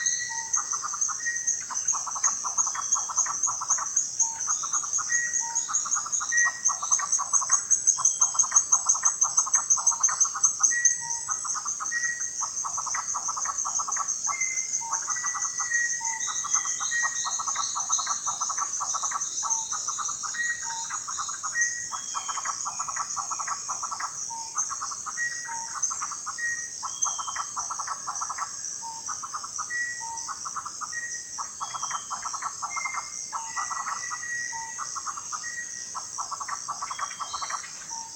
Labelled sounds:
Song Wren (Cyphorhinus phaeocephalus)